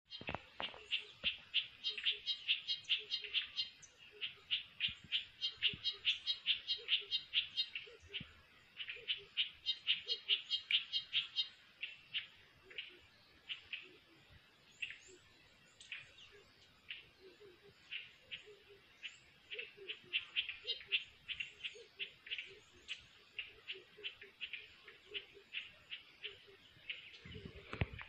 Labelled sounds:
Black-throated Wattle-eye (Platysteira peltata)
- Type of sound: call
- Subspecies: cryptoleuca
- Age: adult
- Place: Mandegee farm, oloitoktok, Kenya
- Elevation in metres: 1500
- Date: 2021-05-07 9:11